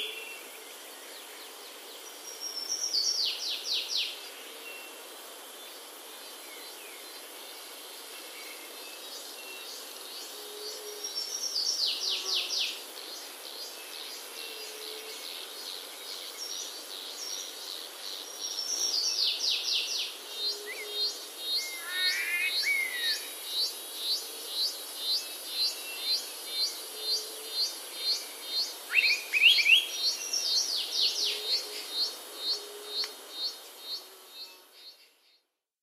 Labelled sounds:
Helmeted Manakin (Antilophia galeata)
- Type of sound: song